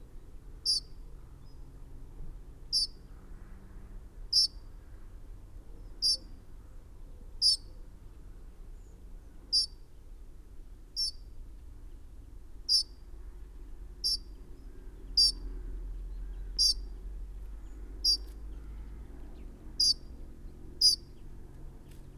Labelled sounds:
Dunnock (Prunella modularis)
- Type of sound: call